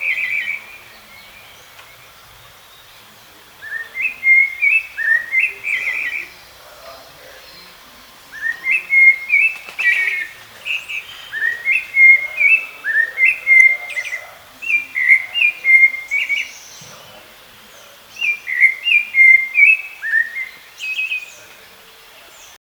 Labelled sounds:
Rufous-bellied Thrush (Turdus rufiventris)
- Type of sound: song